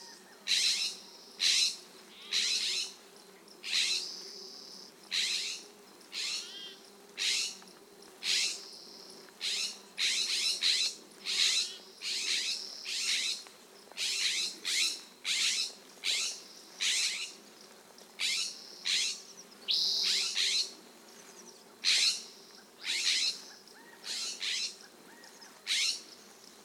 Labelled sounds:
California Scrub Jay (Aphelocoma californica)
- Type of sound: call